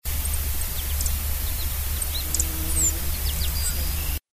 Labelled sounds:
LeConte's Sparrow (Ammospiza leconteii)
- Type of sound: song
- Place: Invermay No. 305 (near Invermay), Division No. 9, Saskatchewan, Canada
- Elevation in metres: 550
- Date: 2013-06-05 07:00